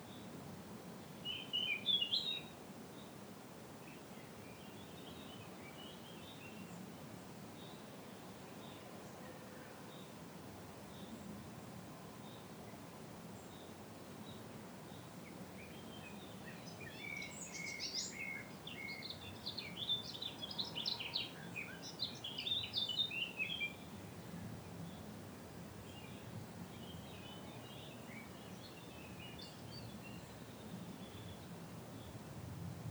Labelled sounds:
Eurasian Blackcap (Sylvia atricapilla)
- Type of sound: song
- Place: Bobingen / Schwettinger -in Bayern, Germany
- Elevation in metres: 516
- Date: 2019-06-03 10:30